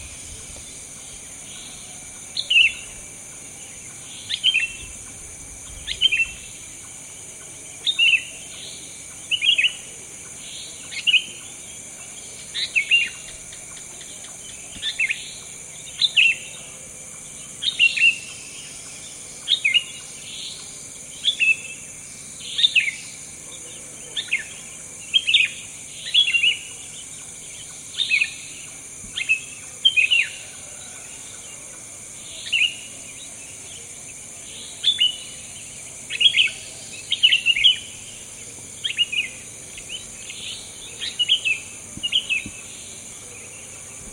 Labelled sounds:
Sooty-headed Bulbul (Pycnonotus aurigaster)
- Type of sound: song